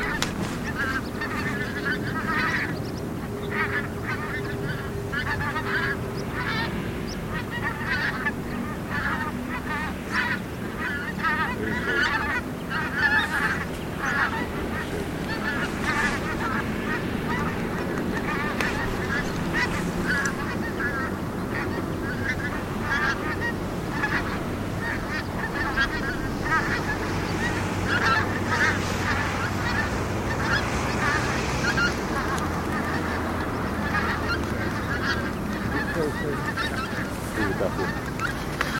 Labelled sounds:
Pink-footed Goose (Anser brachyrhynchus)
- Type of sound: flight call